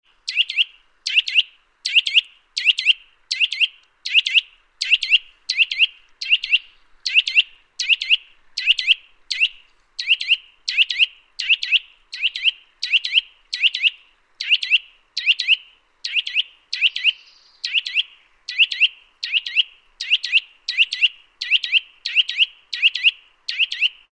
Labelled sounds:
Eurasian Nuthatch (Sitta europaea)
- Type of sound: alarm call
- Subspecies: europaea
- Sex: male
- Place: Gmina Sztabin (near Wilkownia), augustowski, podlaskie, Poland
- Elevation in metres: 130
- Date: 2018-03-25 11:00